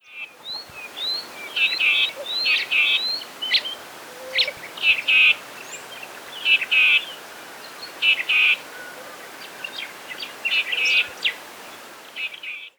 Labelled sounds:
Southern Fiscal (Lanius collaris)
- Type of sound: call
- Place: Klerksdorp, Southern DC, North West, South Africa
- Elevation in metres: 1400
- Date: 2019-09-07 08:00
- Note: Calling from top of thorn tree